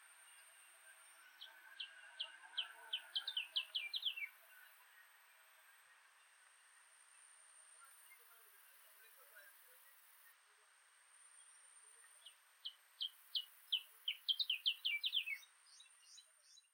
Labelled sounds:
Moustached Grass Warbler (Melocichla mentalis)
- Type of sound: song